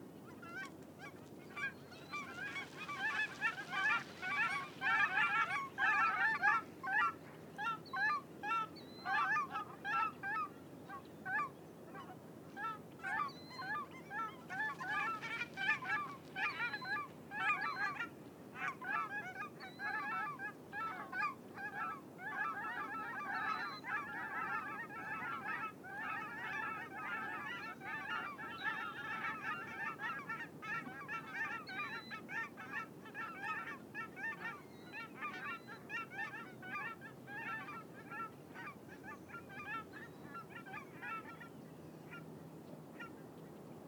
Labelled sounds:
Cackling Goose (Branta hutchinsii)
- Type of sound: call, wingbeats
- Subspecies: leucopareia
- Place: Arcata, Humboldt County, California, United States
- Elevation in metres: 10
- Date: 2015-10-15 15:48